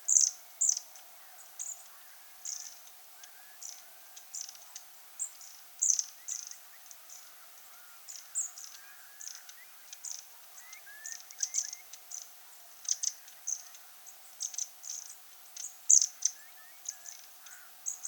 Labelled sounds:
Long-tailed Tit (Aegithalos caudatus)
- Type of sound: call